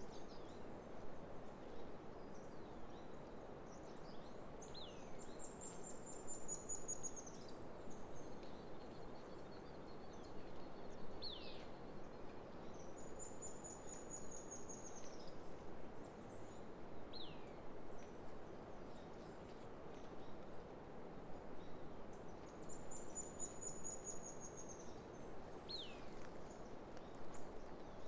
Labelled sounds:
Ash-browed Spinetail (Cranioleuca curtata)
- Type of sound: song